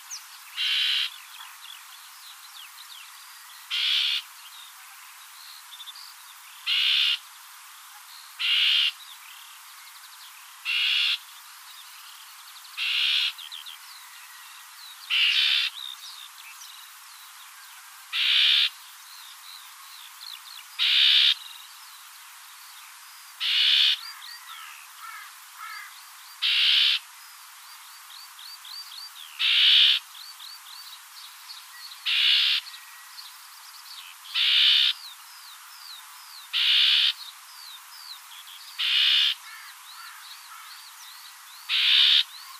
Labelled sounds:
Common Whitethroat (Curruca communis)
- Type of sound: alarm call